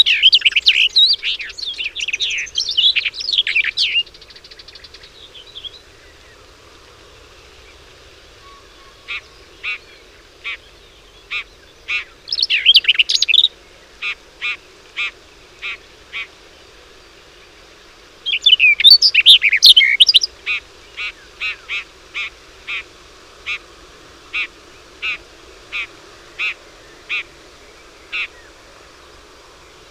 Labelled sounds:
Barred Warbler (Curruca nisoria)
- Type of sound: song